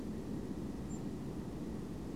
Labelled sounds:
European Robin (Erithacus rubecula)
- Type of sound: flight call, nocturnal flight call
- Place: Cimetière du Père Lachaise, France
- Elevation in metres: 90
- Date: 2024-03-20 01:43